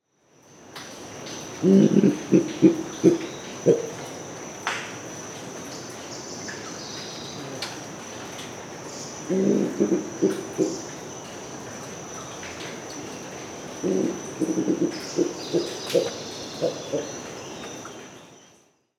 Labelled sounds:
Australian Brushturkey (Alectura lathami)
- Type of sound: call
- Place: Marrdja Boardwalk, Daintree National Park, Queensland, Australia
- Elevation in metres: 20
- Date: 2017-01-16 07:30